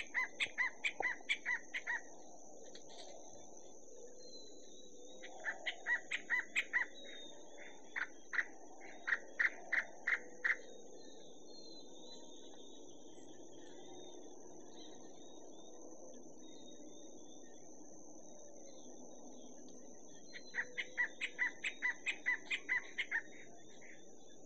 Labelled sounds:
Jet Antbird (Cercomacra nigricans)
- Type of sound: song